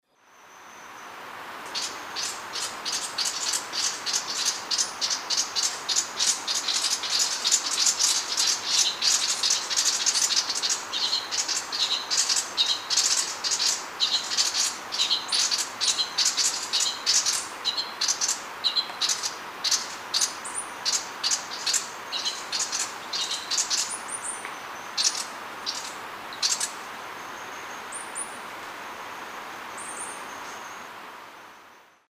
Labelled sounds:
Sepia-brown Wren (Cinnycerthia olivascens)
- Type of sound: call
- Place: Esmeraldas: El Cristal Alto, Río Pachamama valley, Ecuador
- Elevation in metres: 1250